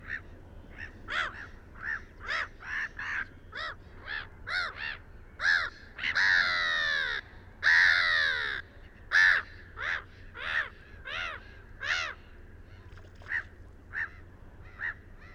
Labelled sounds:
Black-headed Gull (Chroicocephalus ridibundus)
- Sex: female, male
- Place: Vitskärsudden, Västerbottens län, Sweden
- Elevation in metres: 0
- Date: 2018-04-18 10:30